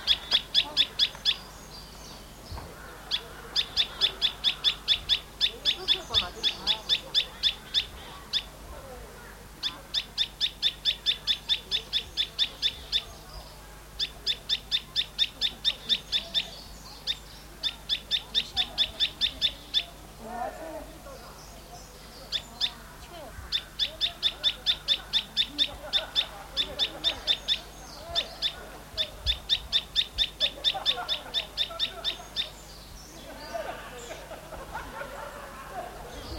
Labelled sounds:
Chinese Nuthatch (Sitta villosa)
- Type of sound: song